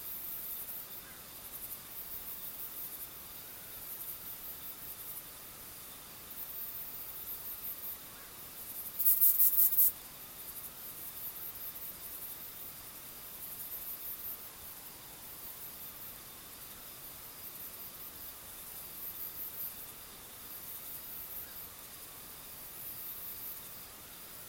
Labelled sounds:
Black-crowned Night Heron (Nycticorax nycticorax)
- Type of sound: nocturnal flight call
- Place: EIN Alta Garrotxa - Coll de Malrem, Spain
- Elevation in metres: 1100
- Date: 2020-08-25 22:53